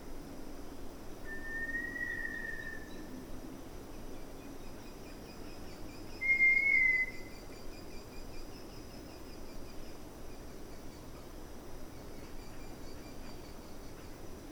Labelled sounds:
Little Tinamou (Crypturellus soui)
- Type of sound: song